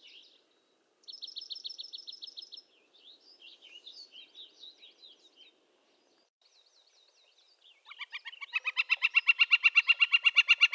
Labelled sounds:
Northern Flicker (Colaptes auratus)